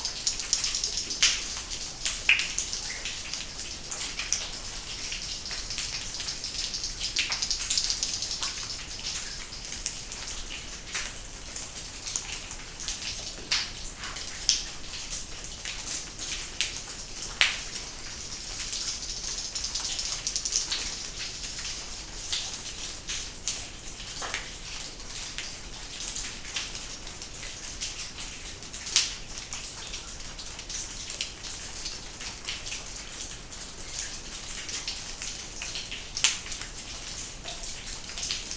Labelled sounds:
White-rumped Swiftlet (Aerodramus spodiopygius)
- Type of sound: echolocation clicks